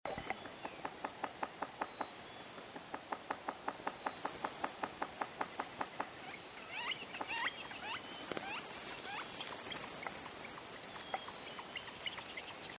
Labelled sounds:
Northern Flicker (Colaptes auratus)
- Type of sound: call, drumming
- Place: Bear Creek, Oakland County, Michigan, United States
- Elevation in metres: 300
- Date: 2016-04-14 10:30